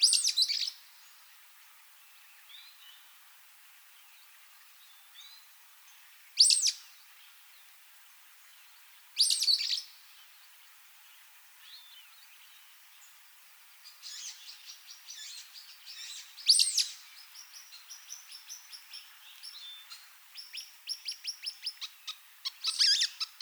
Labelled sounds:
Sulphur-bellied Flycatcher (Myiodynastes luteiventris)
- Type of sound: song